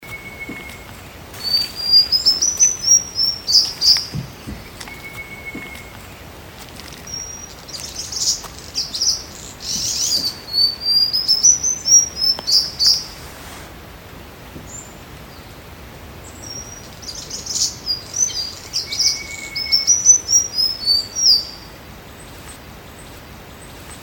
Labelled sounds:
White-gorgeted Flycatcher (Anthipes monileger)
- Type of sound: song
- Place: Monka, Mongar, Bhutan
- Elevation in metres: 2000
- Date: 2019-03-22 07:00
- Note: Difficult but managed to get a fine view in the end